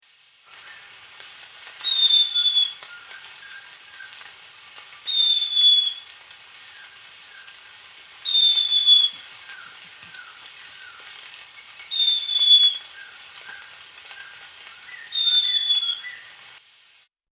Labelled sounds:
Eyebrowed Wren-Babbler (Napothera epilepidota)
- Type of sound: song
- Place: Tam Dao, Vietnam